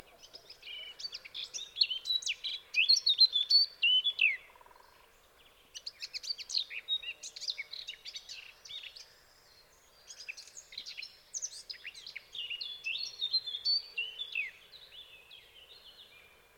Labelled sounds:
Eurasian Blackcap (Sylvia atricapilla)
- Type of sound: song
- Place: Bernissart, Hainaut, Wallonie, Belgium
- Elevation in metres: 20
- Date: 2020-05-18 21:00